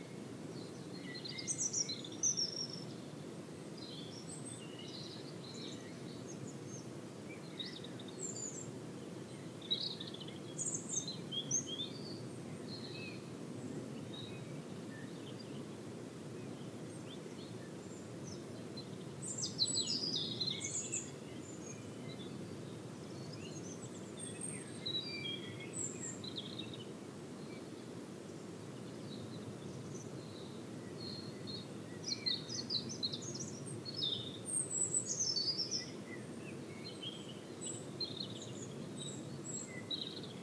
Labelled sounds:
European Robin (Erithacus rubecula)